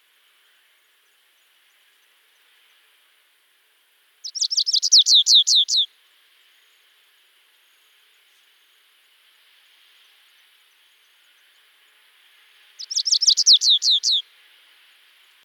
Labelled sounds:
Stripe-tailed Yellow Finch (Sicalis citrina)
- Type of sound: song